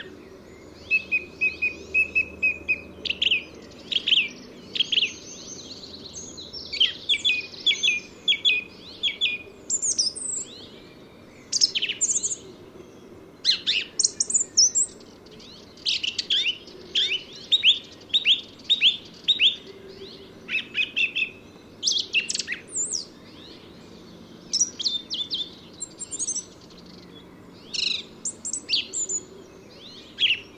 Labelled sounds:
Song Thrush (Turdus philomelos)
- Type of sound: song